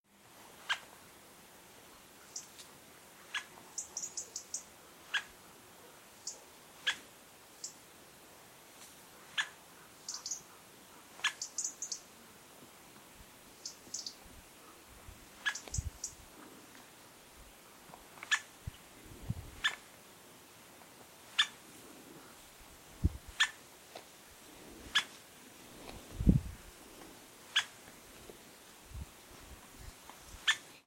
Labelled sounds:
White-backed Woodpecker (Dendrocopos leucotos)
- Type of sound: call
- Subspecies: leucotos
- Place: Ilmatsalu, Tartu linn, Tartu maakond, Estonia
- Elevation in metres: 50
- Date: 2018-09-29 11:00